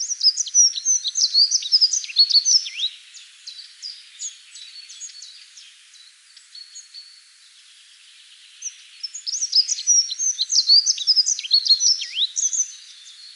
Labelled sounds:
Dunnock (Prunella modularis)
- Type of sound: song